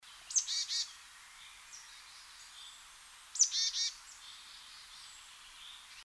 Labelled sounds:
Marsh Tit (Poecile palustris)
- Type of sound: call
- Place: NSG Seeholz (near Dießen am Ammersee), Oberbayern, Bayern, Germany
- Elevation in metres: 550
- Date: 2017-06-08 13:00